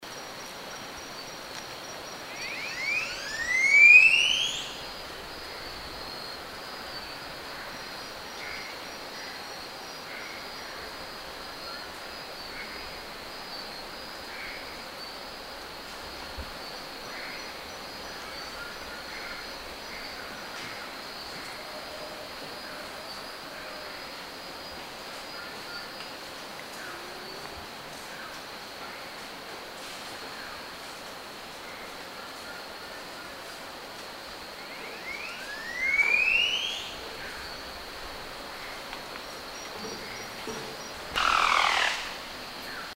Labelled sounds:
Highland Guan (Penelopina nigra)
- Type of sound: call
- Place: Finca Patracinio, Retalhuleu, Guatemala
- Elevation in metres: 750
- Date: 2013-03-05 07:00
- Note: Recorded from the canopy tower where several were seen at the edge of primary forest